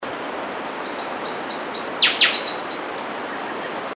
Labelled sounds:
Chestnut-backed Jewel-babbler (Ptilorrhoa castanonota)
- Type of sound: alarm call
- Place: Dablin Creek, Tabubil, Western Province, Papua New Guinea
- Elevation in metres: 840
- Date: 2008-09-13 07:45
- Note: This alarm call has the whipping sound within the call, unlike the other one I posted